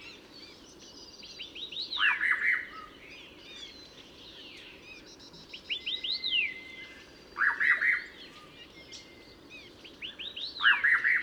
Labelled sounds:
Taiwan Scimitar Babbler (Pomatorhinus musicus)
- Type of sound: song